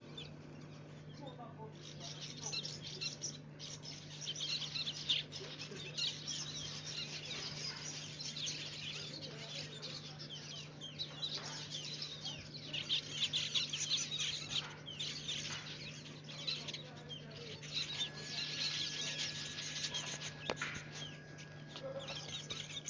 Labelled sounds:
Little Weaver (Ploceus luteolus)
- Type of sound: call, song
- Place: Kogatende, Serengeti NP, Tanzania
- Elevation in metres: 1400
- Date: 2020-10-10
- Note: several birds in a roosting site